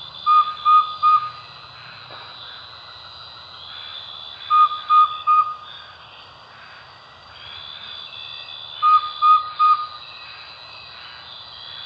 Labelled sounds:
East Brazilian Pygmy Owl (Glaucidium minutissimum)
- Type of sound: song